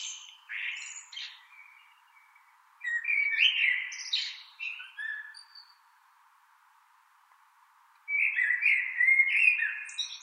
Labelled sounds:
Common Blackbird (Turdus merula)
- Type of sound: song